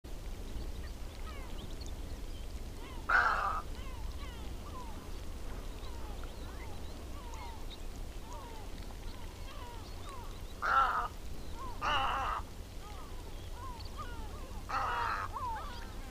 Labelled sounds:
Little Egret (Egretta garzetta)
- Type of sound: call
- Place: salinas de bonanza, sanlúcar de barrameda, cádiz, andalucía, Spain
- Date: 2016-06-18